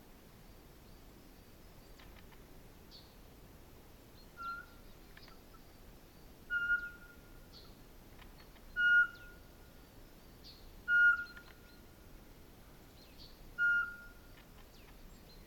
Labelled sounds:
Eurasian Pygmy Owl (Glaucidium passerinum)